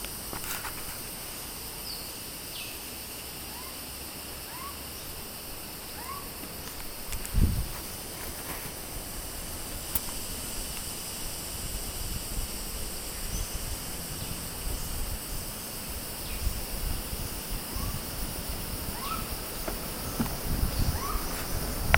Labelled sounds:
Whitehead's Trogon (Harpactes whiteheadi)
- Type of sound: call
- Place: Mt Kinabalu Nr Park HQ Sabah, Malaysia
- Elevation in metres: 1600
- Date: 2017-04-13 12:30